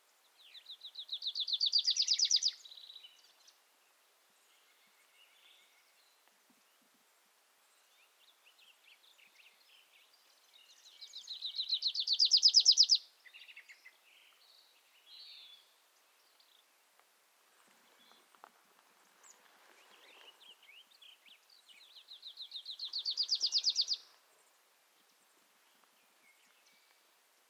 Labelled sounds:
Grace's Warbler (Setophaga graciae)